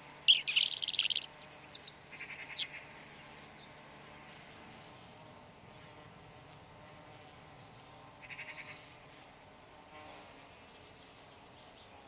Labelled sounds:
Red-backed Shrike (Lanius collurio)